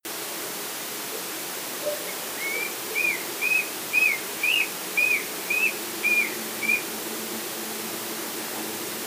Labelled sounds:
Eurasian Stone-curlew (Burhinus oedicnemus)
- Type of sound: nocturnal flight call
- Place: Tierra de Barros (near Hornachos), Badajoz, Extremadura, Spain
- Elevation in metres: 550
- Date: 2020-04-23 01:30